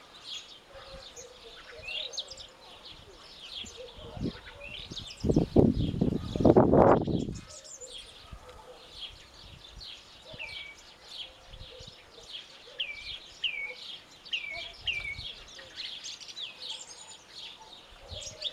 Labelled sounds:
Song Thrush (Turdus philomelos)
- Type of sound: song